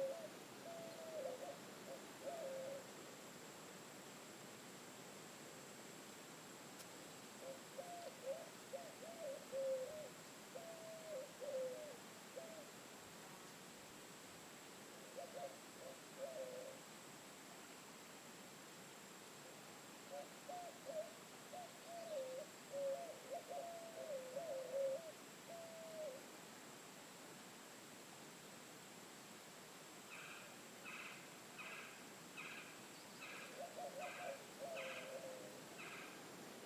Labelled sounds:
White-winged Dove (Zenaida asiatica)
- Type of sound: song